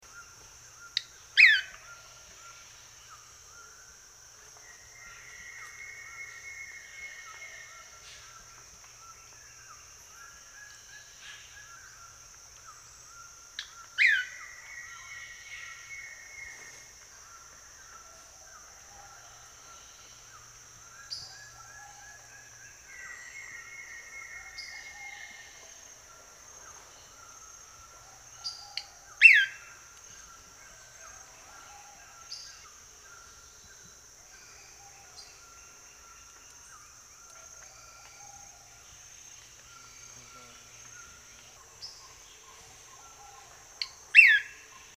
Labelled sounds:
Brownish Twistwing (Cnipodectes subbrunneus)
- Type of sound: call
- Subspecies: minor
- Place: Yasuní Research Station, Parque Nacional Yasuní, Orellana, Ecuador
- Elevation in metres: 250
- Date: 2010-08-19 09:00